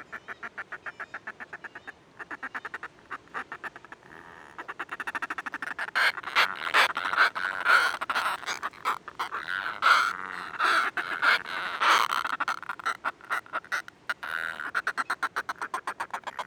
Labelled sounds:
Northern Fulmar (Fulmarus glacialis)
- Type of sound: call